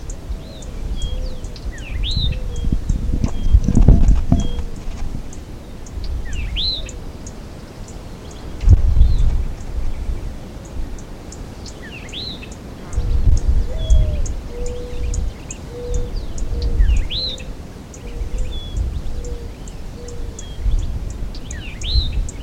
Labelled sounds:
White-eyed Vireo (Vireo griseus)
- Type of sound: song